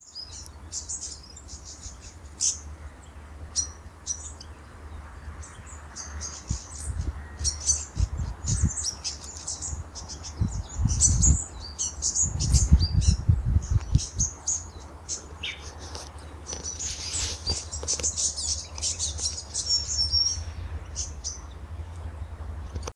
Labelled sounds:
Brown Thornbill (Acanthiza pusilla)
- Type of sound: call
- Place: Miandetta, Devonport City Council, Tasmania, Australia
- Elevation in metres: 10
- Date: 2017-02-04 08:25